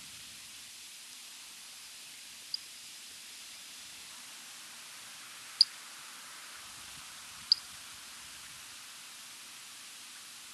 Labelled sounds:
Sickle-winged Nightjar (Eleothreptus anomalus)